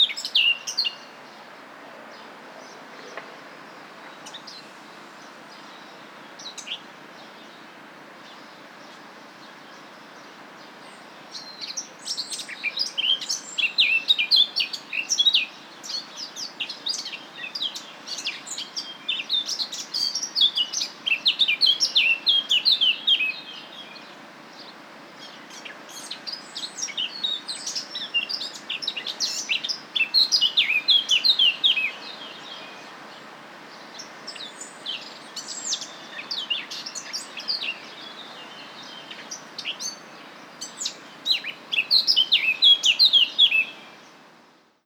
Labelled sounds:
Eurasian Blackcap (Sylvia atricapilla)
- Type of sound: song